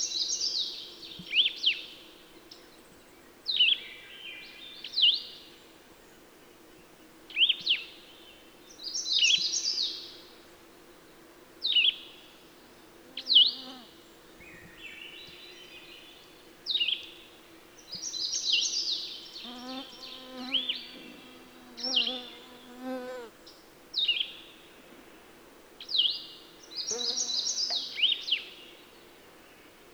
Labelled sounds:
Blue-headed Vireo (Vireo solitarius)
- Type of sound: song